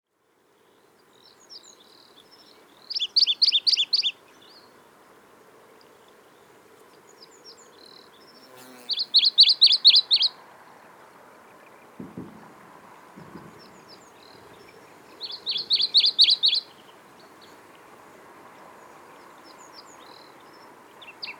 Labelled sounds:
Dusky Warbler (Phylloscopus fuscatus)
- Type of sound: song
- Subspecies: fuscatus
- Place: Ugolnye Kopi, Anadyrskiy rayon, Chukotskiy, Russian Federation
- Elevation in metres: 20
- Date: 2017-06-08 09:00
- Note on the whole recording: In dense willow-scrub. City noise